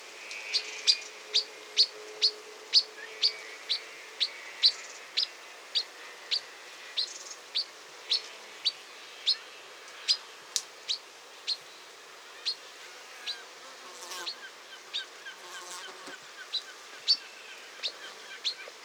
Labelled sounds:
European Pied Flycatcher (Ficedula hypoleuca)
- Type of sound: call
- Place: Ouessant, Finistère, Bretagne, France
- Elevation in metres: 20
- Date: 2020-08-16 09:00